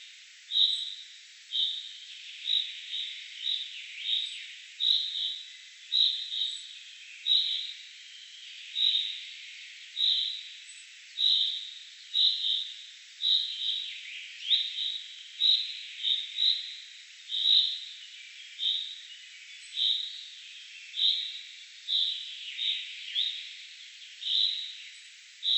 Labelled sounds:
Common Chaffinch (Fringilla coelebs)